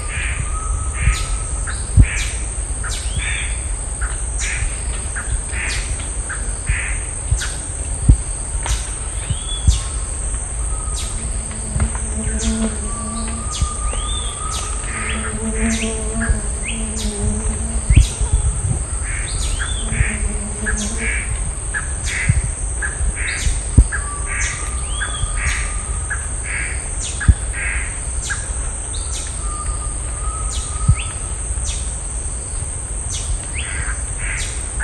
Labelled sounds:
Grey Antbird (Cercomacra cinerascens)